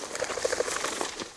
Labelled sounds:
Solitary Snipe (Gallinago solitaria)
- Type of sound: flight call
- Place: Argalant, Töv, Mongolia
- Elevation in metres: 1400
- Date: 2022-09-09 18:00